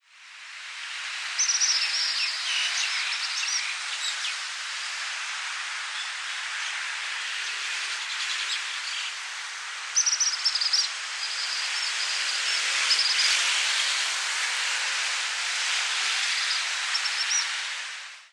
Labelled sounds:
Asian Palm Swift (Cypsiurus balasiensis)
- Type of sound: call
- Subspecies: infumatus
- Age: adult
- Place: Vientiane, Vientiane Prefecture, Laos
- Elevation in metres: 180
- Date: 2019-11-27 08:30